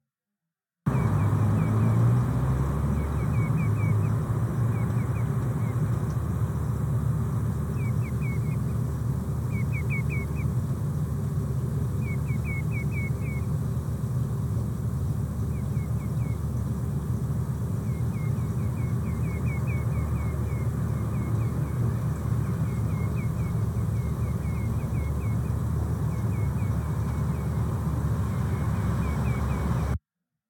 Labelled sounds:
Common Greenshank (Tringa nebularia)
- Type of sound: nocturnal flight call
- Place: Great Britain (near Southampton), Southampton, England, United Kingdom
- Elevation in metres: 50
- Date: 2022-04-30 21:30
- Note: Recorded from house - sounds like several birds, the first recorded overnight here. No filtering